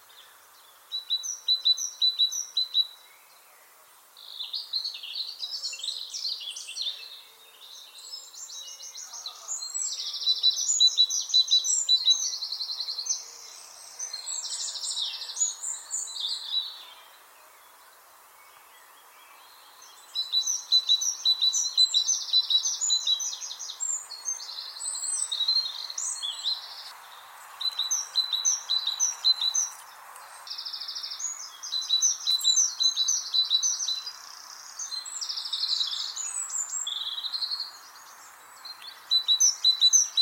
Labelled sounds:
Great Tit (Parus major)
- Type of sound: song
- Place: Dommeilplantsoen, near Genneper Parken, Eindhoven, Noord-Brabant, Netherlands
- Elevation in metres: 20
- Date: 2022-04-18 11:11